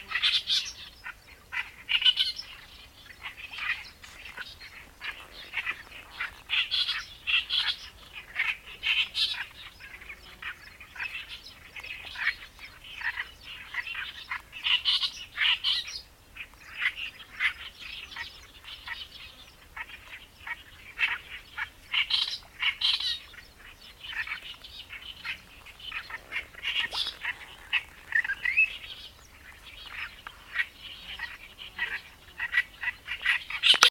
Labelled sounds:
Clamorous Reed Warbler (Acrocephalus stentoreus)
- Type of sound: song